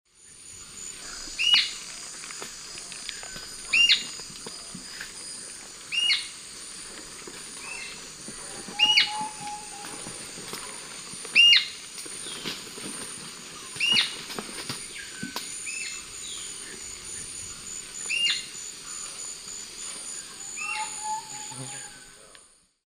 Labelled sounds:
Amazonian Royal Flycatcher (Onychorhynchus coronatus)
- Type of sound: call, calls
- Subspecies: castelnaui
- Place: Sucumbíos: 'La Selva Jungle Lodge', n bank Río Napo, Ecuador
- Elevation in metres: 220